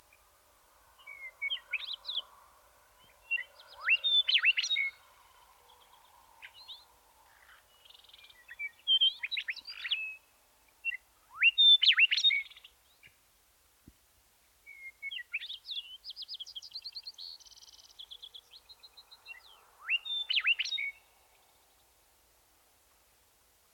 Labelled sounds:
Western Meadowlark (Sturnella neglecta)
- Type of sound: call, song
- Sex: female, male
- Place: Willowbrook, Okanagan-Similkameen, British Columbia, Canada
- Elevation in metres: 550
- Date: 2022-07-20 06:00